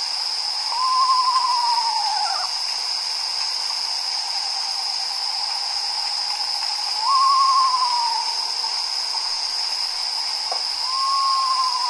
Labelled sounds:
Eastern Screech Owl (Megascops asio)
- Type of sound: song